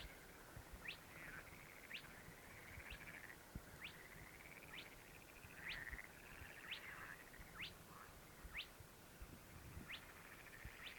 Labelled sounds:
Spotted Crake (Porzana porzana)
- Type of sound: song